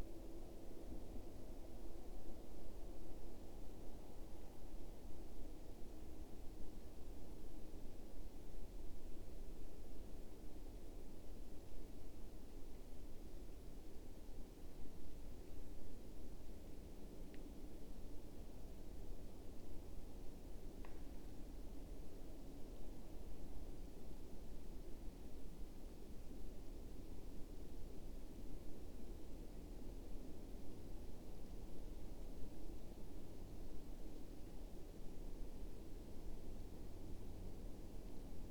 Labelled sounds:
Great Grey Owl (Strix nebulosa)
- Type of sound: song